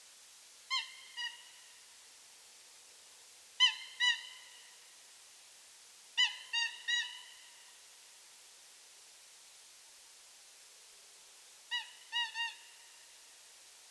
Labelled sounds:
Eurasian Coot (Fulica atra)
- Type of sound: nocturnal flight call
- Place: Nyköping Municipality, Södermanlands län, Sweden
- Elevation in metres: 30
- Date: 2023-04-07 22:57